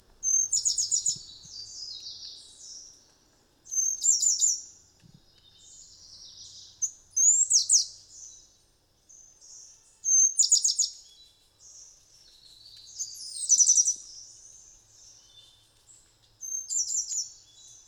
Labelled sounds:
Rufous-capped Brushfinch (Atlapetes pileatus)
- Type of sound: song
- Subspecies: pileatus
- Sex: male
- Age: adult
- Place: Concordia Municipality, Sinaloa, Mexico
- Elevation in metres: 2000
- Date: 2020-07-10 07:30